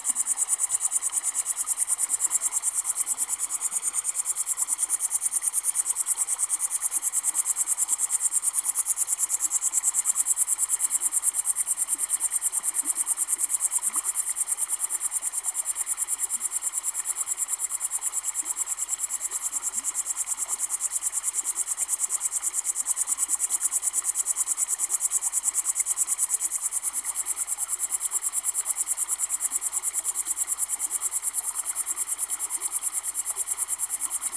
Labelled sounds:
Upland Green Bush-cricket (Tettigonia cantans)
- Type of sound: calling song